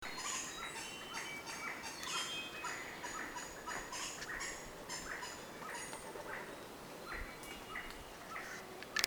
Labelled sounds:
Pale-billed Woodpecker (Campephilus guatemalensis)
- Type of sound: song
- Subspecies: guatemalensis
- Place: Parque Nacional La Muralla, Olancho, Honduras
- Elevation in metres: 900
- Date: 2016-07-30 09:30